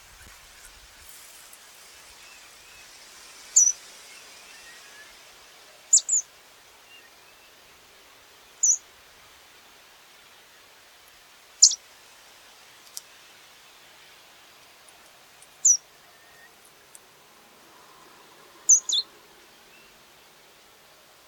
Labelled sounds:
Pallas's Leaf Warbler (Phylloscopus proregulus)
- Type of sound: aberrant calls
- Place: Happy Island, Hebei, China
- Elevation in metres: 2
- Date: 2010-09-25